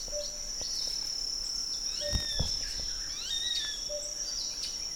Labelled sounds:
Green-backed Woodpecker (Campethera cailliautii)
- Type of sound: call
- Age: adult
- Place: Djomo, Bayanga, Sangha-Mbare, Central African Republic
- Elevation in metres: 380
- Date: 2021-02-14 07:00